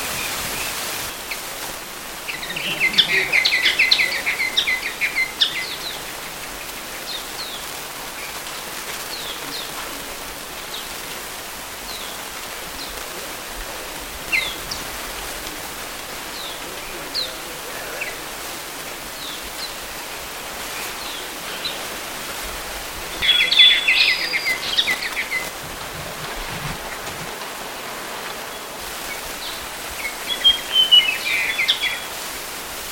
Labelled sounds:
Northern Fantail (Rhipidura rufiventris)
- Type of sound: call
- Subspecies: hoedti
- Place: Leti Moa Lakor, Maluku Barat Daya, Maluku, Indonesia
- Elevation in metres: 90
- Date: 2014-10-14 15:00